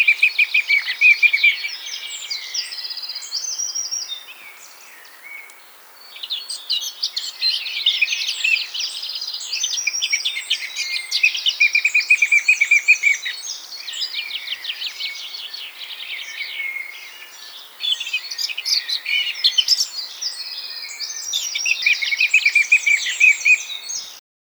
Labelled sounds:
Eurasian Blackcap (Sylvia atricapilla)